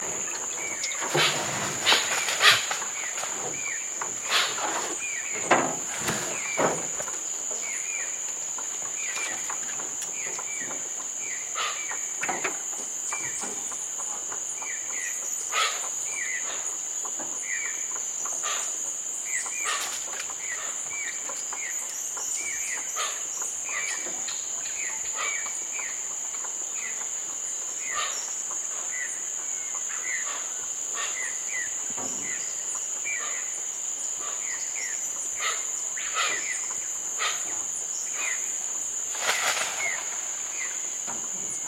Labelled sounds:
Hoatzin (Opisthocomus hoazin)
- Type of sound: alarm call
- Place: Regina, Rivière de la Manaré, French Guiana
- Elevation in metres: 50
- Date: 2019-04-22 11:00